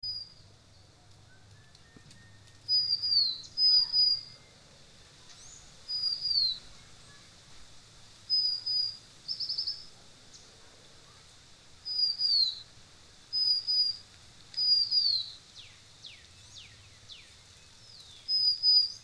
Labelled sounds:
Scrub Euphonia (Euphonia affinis)
- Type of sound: song
- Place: Mejicanos, San Salvador, San Salvador, El Salvador
- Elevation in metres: 750
- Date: 2014-02-02 16:30